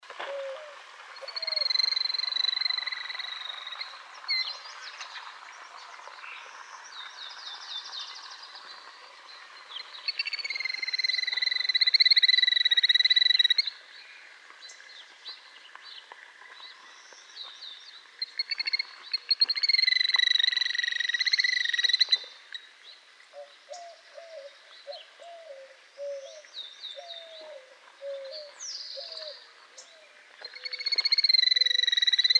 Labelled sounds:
Killdeer (Charadrius vociferus)
- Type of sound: flight call
- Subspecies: vociferus
- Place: San Bernardino National Wildlife Refuge, Cochise County, Arizona, United States
- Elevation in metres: 1100
- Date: 2015-05-17 09:56
- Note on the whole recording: distraction display, kept going by my walking in the same direction (no, not harassing it!); a few intervals shortened; regular calls generally in flight